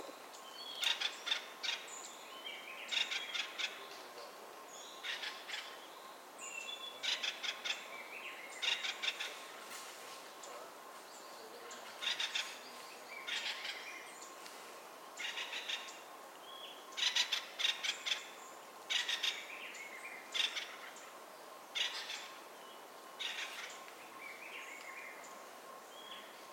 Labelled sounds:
Acorn Woodpecker (Melanerpes formicivorus)
- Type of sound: call, song
- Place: Páramo (near San Gerardo de Dota), Pérez Zeledón, San José, Costa Rica
- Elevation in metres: 2300
- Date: 2024-01-14 07:30